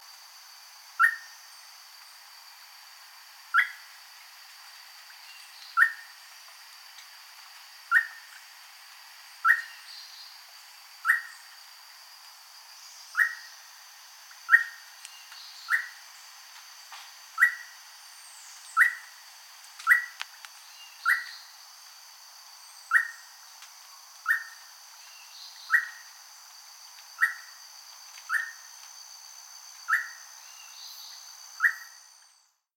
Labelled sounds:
Short-tailed Antthrush (Chamaeza campanisona)
- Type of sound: call
- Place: Napo: V.Sumaco: 1 km S "Wild Sumaco Lodge", Ecuador
- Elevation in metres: 1500
- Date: 2017-10-19 08:00